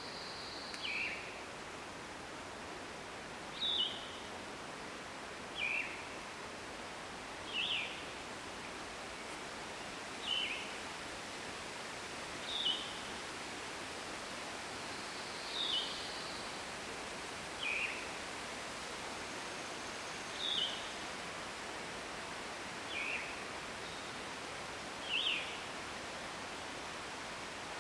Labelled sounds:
Yellow-throated Vireo (Vireo flavifrons)
- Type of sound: song